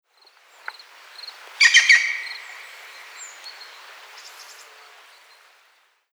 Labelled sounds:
European Green Woodpecker (Picus viridis)
- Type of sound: call
- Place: Naturpark Stromberg-Heuchelberg, Baden-Württemberg, Germany
- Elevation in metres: 280
- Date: 2014-10-03